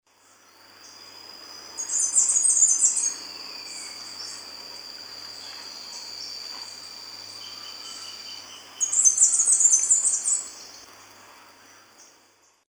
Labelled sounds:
Orange-billed Sparrow (Arremon aurantiirostris)
- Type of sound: song
- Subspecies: santarosae
- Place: El Oro: Reserva Buenaventura 9 km WNW Piñas, Ecuador
- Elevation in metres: 900